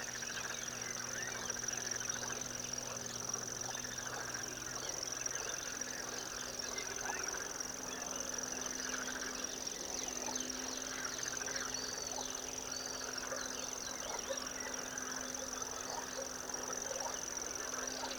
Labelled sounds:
Common Grasshopper Warbler (Locustella naevia)
- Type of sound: song